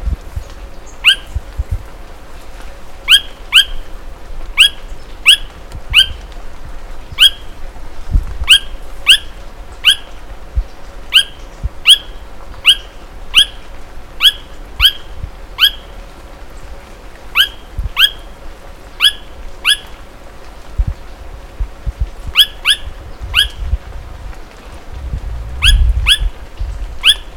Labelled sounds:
Blackish Tapaculo (Scytalopus latrans)
- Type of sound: song